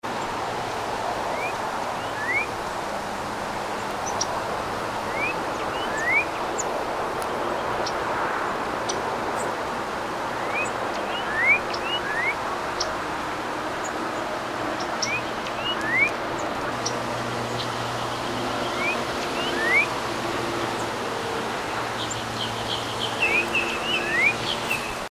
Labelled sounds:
Northern Cardinal (Cardinalis cardinalis)
- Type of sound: song
- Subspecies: floridanus
- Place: Sugarbush Dr, Holiday, Pasco, Florida, United States
- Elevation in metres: 0
- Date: 2013-04-02 10:30